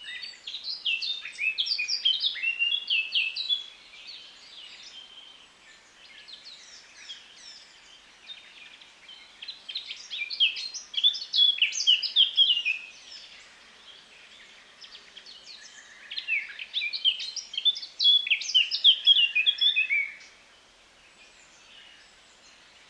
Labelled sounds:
Eurasian Blackcap (Sylvia atricapilla)
- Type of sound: song